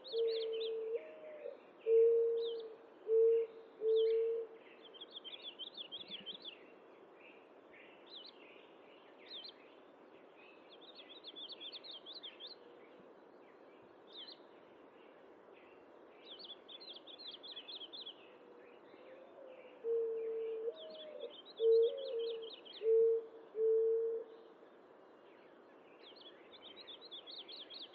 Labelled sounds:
Mourning Dove (Zenaida macroura)
- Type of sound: song